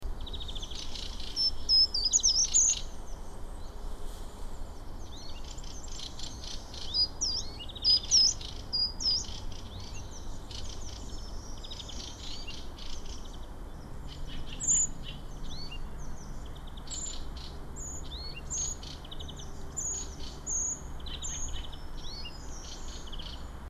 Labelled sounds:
Short-toed Treecreeper (Certhia brachydactyla)
- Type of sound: call, song
- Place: Malta Lake, Poznań, Wielkopolskie Voivodeship, Poland
- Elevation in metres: 60
- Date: 2013-03-27 06:00